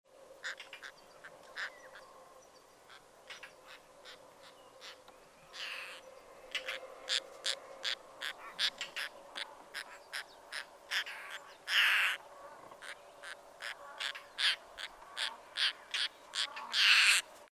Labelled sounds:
European Roller (Coracias garrulus)
- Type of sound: flight call, song
- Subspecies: garrulus
- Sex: male
- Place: Poland
- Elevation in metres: 100
- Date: 2014-07-20 5:00
- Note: Call in aerial display - high flight in level phase